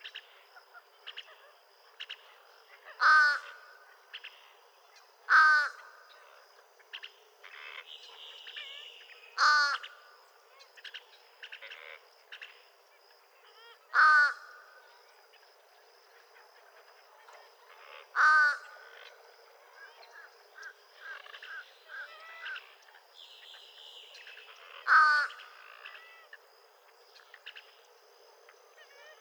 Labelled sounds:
Fish Crow (Corvus ossifragus)
- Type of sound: call